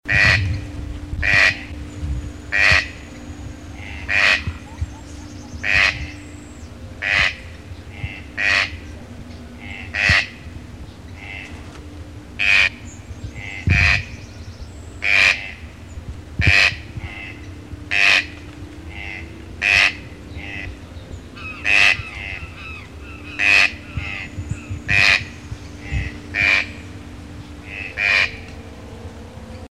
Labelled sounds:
Green-billed Toucan (Ramphastos dicolorus)
- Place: Tapira, Minas Gerais State, Brazil
- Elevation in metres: 1000
- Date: 2005-07-04 10:00